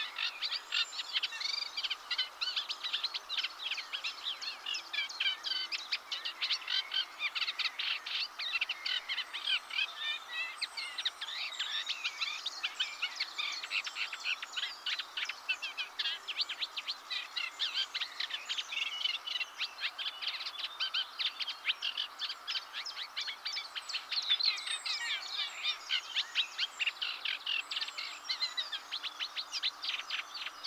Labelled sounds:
Sedge Warbler (Acrocephalus schoenobaenus)
- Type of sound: song